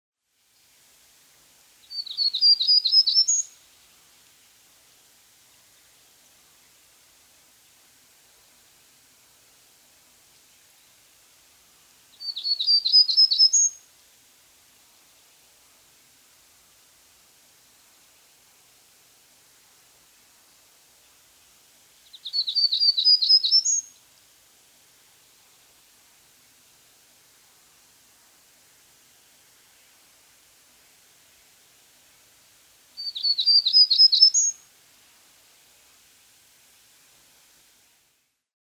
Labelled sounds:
Hermit Warbler (Setophaga occidentalis)
- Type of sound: song
- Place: Ellis Rd, Amador County, California, United States
- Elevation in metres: 1900
- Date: 2022-05-18 09:52